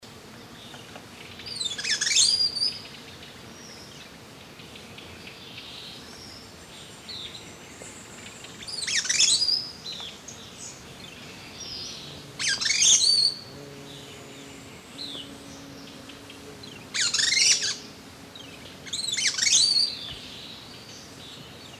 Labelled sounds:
Crested Becard (Pachyramphus validus)
- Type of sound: call, calls of adult male
- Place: Argentina Jujuy: 4 km WNW monolith in PN Calilegua, Argentina
- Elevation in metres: 1500
- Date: 2000-02-05 08:15